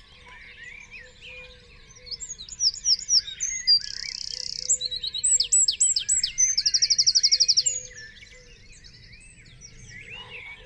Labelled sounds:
Eurasian Wren (Troglodytes troglodytes)
- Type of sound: song